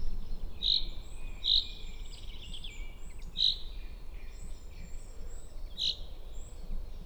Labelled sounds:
Common Chaffinch (Fringilla coelebs)
- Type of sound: raining call
- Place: Arrondissement de Verviers (near Malmedy), Liege, Wallonia, Belgium
- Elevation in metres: 650
- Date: 2023-05-02 11:00